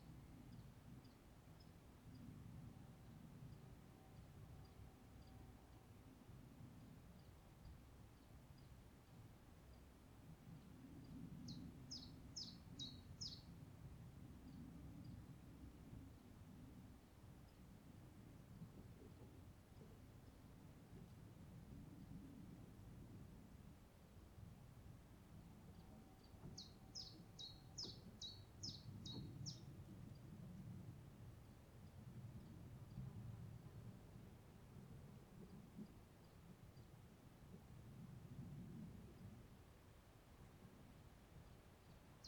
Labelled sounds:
Common Chiffchaff (Phylloscopus collybita)